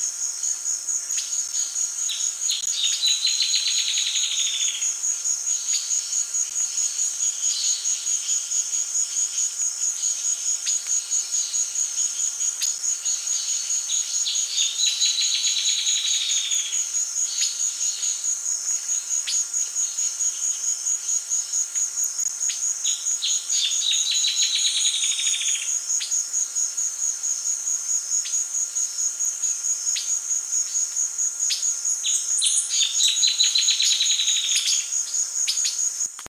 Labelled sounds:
Striated Antbird (Drymophila devillei)
- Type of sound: song